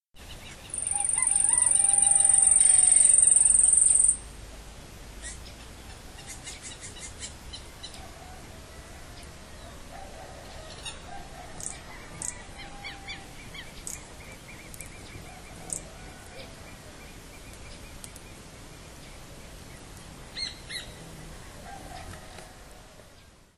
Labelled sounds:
Gilded Sapphire (Hylocharis chrysura)
- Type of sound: song
- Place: Departamento de Salto - Río Arapey Chico- Pueblo Las Flores, Uruguay
- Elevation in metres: 90
- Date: 2018-06-30 08:00